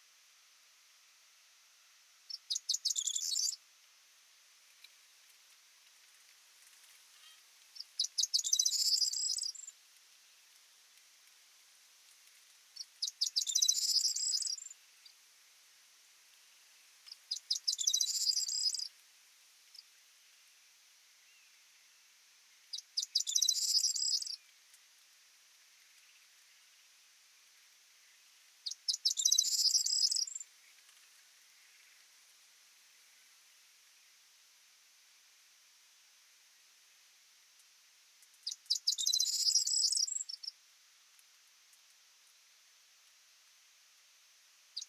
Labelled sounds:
Corn Bunting (Emberiza calandra)
- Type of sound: song